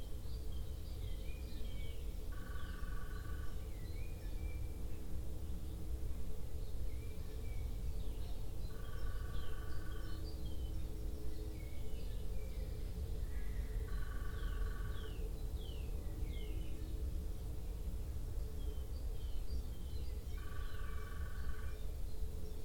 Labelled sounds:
Lesser Spotted Woodpecker (Dryobates minor)
- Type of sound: drumming